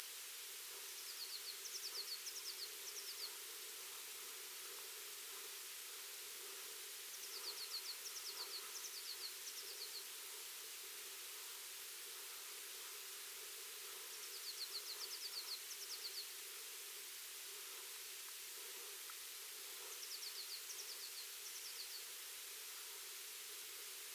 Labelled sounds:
Eurasian Blue Tit (Cyanistes caeruleus)
- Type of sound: dawn song
- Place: Conca de Barberà (near Rauric), Tarragona, Catalunya, Spain
- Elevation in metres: 800
- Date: 2022-03-20 06:59